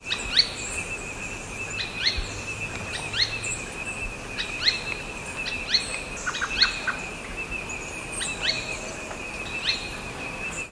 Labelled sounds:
Azara's Spinetail (Synallaxis azarae)
- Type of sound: song
- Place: La Mucuy, Sierra Nevada NP, Merida, Venezuela
- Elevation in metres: 1700
- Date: 2010-01-15 00:00